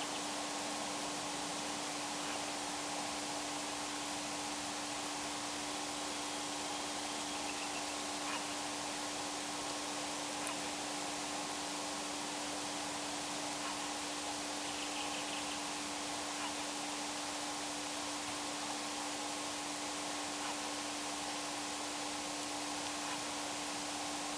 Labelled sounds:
Purple Heron (Ardea purpurea)